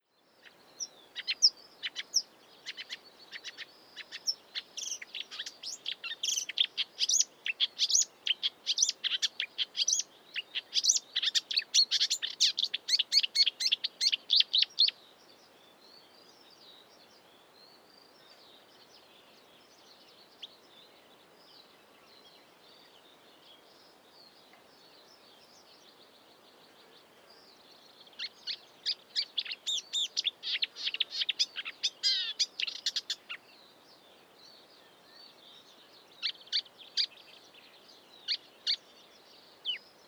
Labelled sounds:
Marsh Warbler (Acrocephalus palustris)
- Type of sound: alarm call, call, song
- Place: Kivilõppe, Viljandi Parish, Viljandi maakond, Estonia
- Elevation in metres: 40
- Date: 2021-06-23 08:00
- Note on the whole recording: Song and some tak- and cherr-calls. HPF